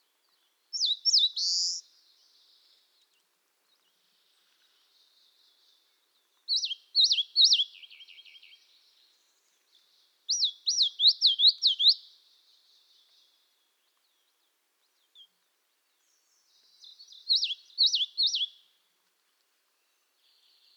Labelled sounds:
Eastern Crowned Warbler (Phylloscopus coronatus)
- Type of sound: song